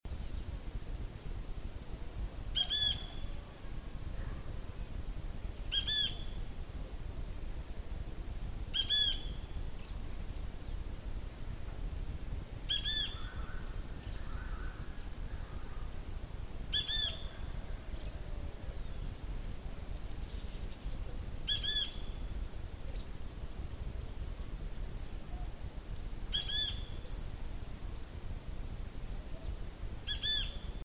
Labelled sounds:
Rouget's Rail (Rougetius rougetii)
- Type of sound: call
- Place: Addis Ababa, Ethiopia
- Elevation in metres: 2340
- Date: 2009-12-29